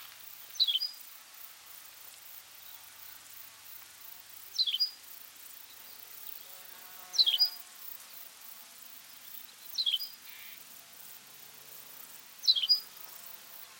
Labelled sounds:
Tawny Pipit (Anthus campestris)
- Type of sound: call